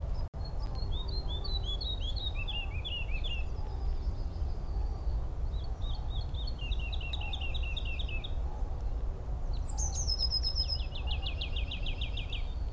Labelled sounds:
Woodlark (Lullula arborea)
- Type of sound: song
- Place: Dahme-Spreewald (near Heidesee), Brandenburg, Germany
- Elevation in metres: 40
- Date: 2014-02-24 07:55